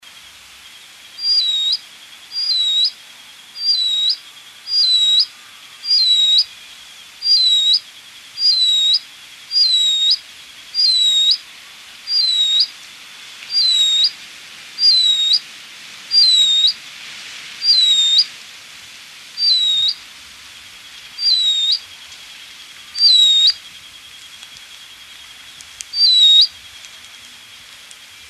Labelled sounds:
Band-winged Nightjar (Systellura longirostris)
- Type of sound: song
- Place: Parque Estadual de Vila Velha, Ponta Grossa, Paraná, Brazil
- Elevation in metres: 930
- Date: 2002-09-23 22:30
- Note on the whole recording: DCB 422-3